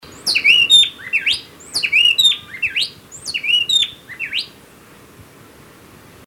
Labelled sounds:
Grey-breasted Wood Wren (Henicorhina leucophrys)
- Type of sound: song
- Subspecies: leucophrys
- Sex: male
- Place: Zamora-Chinchipe: Chinapinza at 1700 m, Ecuador
- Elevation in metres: 1700
- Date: 1990-09-22